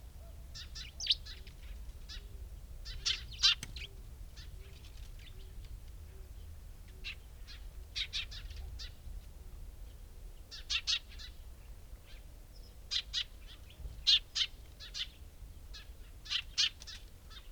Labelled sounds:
Eurasian Tree Sparrow (Passer montanus)
- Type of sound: call